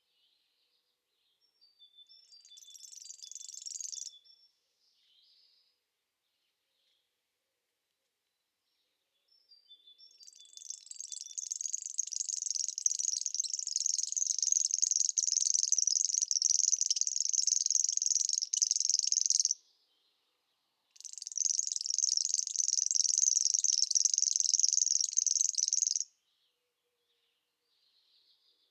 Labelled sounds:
Common Grasshopper Warbler (Locustella naevia)